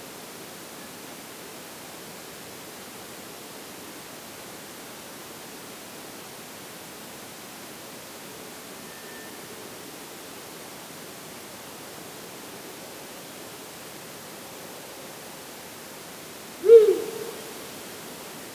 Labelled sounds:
Ural Owl (Strix uralensis)
- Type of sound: duet